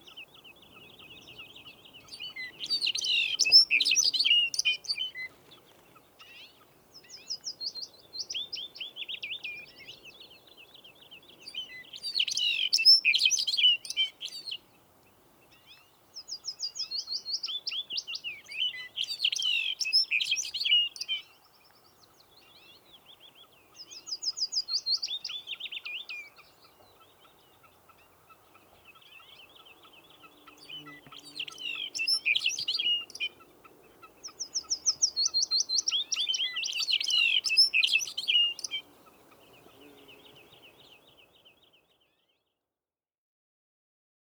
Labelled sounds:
Lapland Longspur (Calcarius lapponicus)
- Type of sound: song